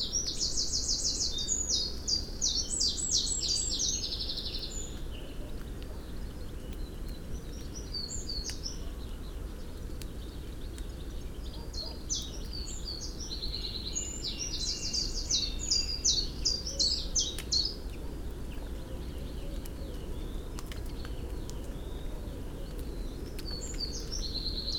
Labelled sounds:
Common Chiffchaff (Phylloscopus collybita)
- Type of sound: song